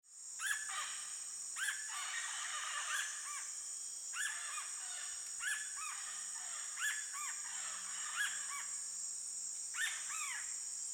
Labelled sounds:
Black-bellied Cuckoo (Piaya melanogaster)
- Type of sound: song
- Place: Brazil Tupana lodge, Amazonas, Brazil
- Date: 2009-07-10